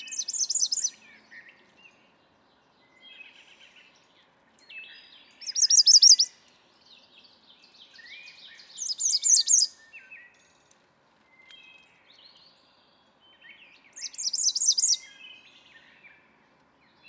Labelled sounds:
American Redstart (Setophaga ruticilla)
- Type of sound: song